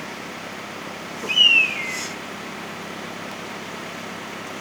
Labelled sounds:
Eastern Buzzard (Buteo japonicus)
- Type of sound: flight call
- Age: adult
- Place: Hokkaido Prefecture (near Tsurui-mura), Hokkaidō, Japan
- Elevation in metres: 20
- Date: 2023-12-14 09:30